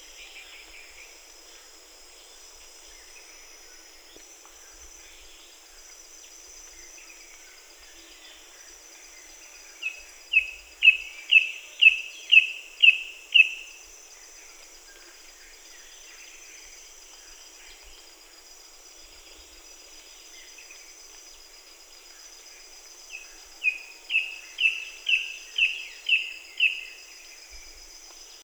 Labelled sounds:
Bamboo Antshrike (Cymbilaimus sanctaemariae)
- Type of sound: song